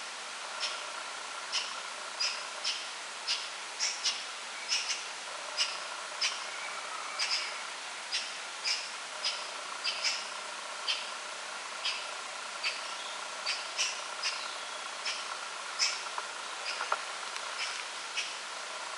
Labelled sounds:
Band-backed Wren (Campylorhynchus zonatus)
- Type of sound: call